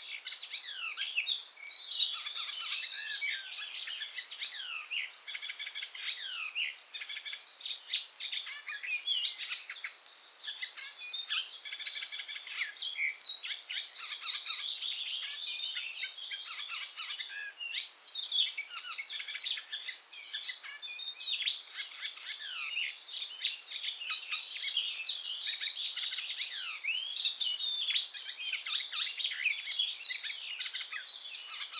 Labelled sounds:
Icterine Warbler (Hippolais icterina)